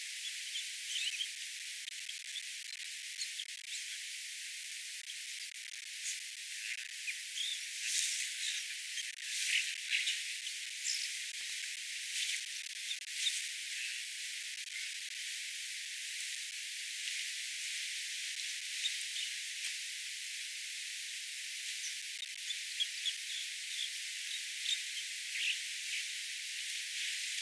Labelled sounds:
Parrot Crossbill (Loxia pytyopsittacus)
- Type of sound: song